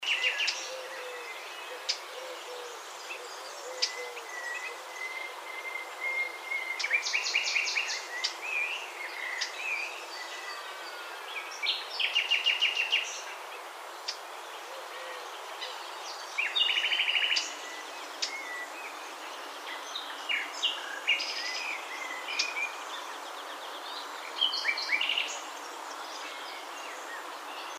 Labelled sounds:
Eurasian Blackcap (Sylvia atricapilla)
- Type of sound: call
- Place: parque del alamillo, sevilla, andalucía, Spain
- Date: 2015-04-15